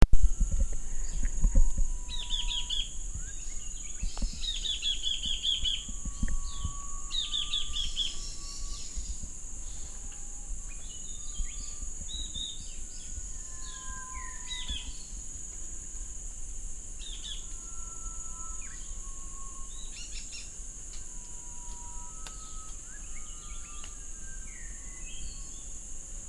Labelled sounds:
Dusky White-eye (Zosterops finschii)
- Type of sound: call
- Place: Crocodile Road, Peleliu, Palau
- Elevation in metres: 10
- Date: 2012-11-24 06:30
- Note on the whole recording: This represents the flock call